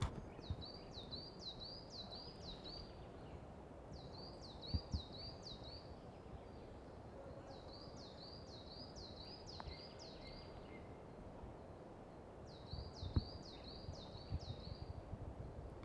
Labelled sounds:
Coal Tit (Periparus ater)
- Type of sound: song
- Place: Myslivka, Dolyns'kyi district, Ivano-Frankivsk Oblast, Ukraine
- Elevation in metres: 1300
- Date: 2023-04-29 13:30